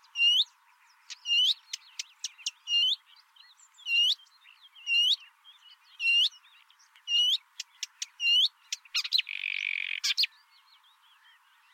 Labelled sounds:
Marsh Warbler (Acrocephalus palustris)
- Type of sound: song